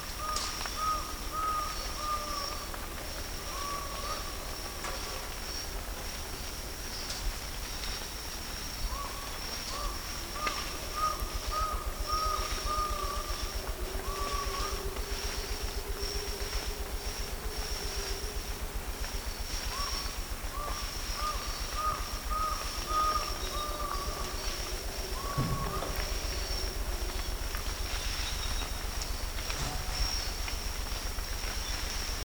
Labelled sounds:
Collared Forest Falcon (Micrastur semitorquatus)
- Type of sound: song